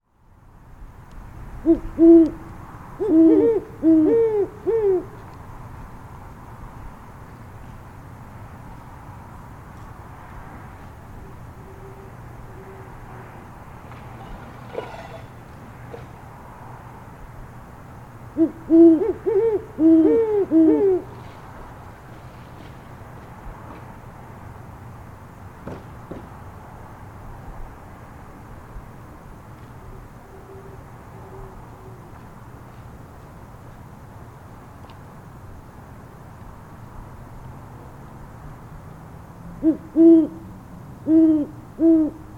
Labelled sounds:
Great Horned Owl (Bubo virginianus)
- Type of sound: song
- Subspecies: pallescens
- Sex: female, male
- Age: adult
- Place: Seneca St, Tucson, Pima County, Arizona, United States
- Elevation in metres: 750
- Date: 2023-10-01 23:56
- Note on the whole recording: Identity uncertain; cadence of the male's song is a little different from previous recordings from this location, which all match the Palo Verde male. Owl(s) from another territory can be heard distantly in the background